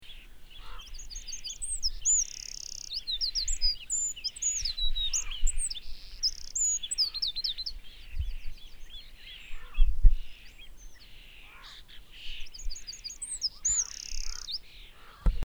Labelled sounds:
Eurasian Wren (Troglodytes troglodytes)
- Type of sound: song
- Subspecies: zetlandicus
- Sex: male
- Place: Mainland (near Bridge of Walls), Shetland Islands, Scotland, United Kingdom
- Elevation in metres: 20
- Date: 2021-06-19 09:00
- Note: Song from presumed male of pair in vegetation at edge of marsh